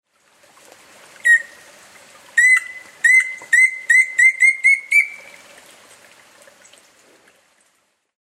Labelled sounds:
Chestnut-naped Antpitta (Grallaria nuchalis)
- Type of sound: song
- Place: Reserva Mirador El Roble--Cebadero de Grallarias, Riosucio, Caldas, Colombia
- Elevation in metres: 2800
- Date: 2021-03-17 08:30